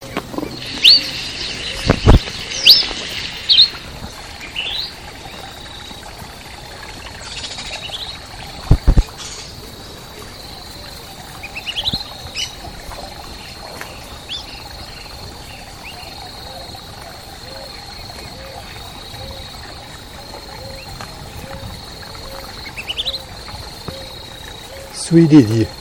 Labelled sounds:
Yellow-browed Tyrant (Satrapa icterophrys)
- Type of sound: call
- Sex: female, male
- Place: Goiânia, Goiânia, State of Goiás, Brazil
- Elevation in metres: 800
- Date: 2022-07-12 07:30